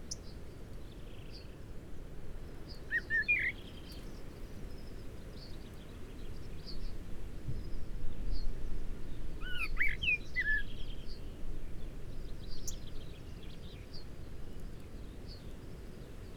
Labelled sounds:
Common Blackbird (Turdus merula)
- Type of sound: song